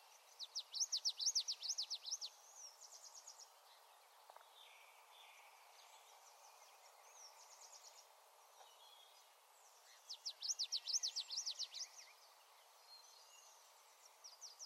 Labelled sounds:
Hooded Yellowthroat (Geothlypis nelsoni)
- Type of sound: song